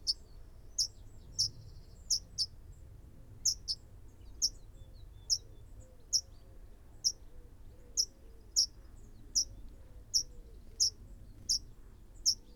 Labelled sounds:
Yellowhammer (Emberiza citrinella)
- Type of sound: call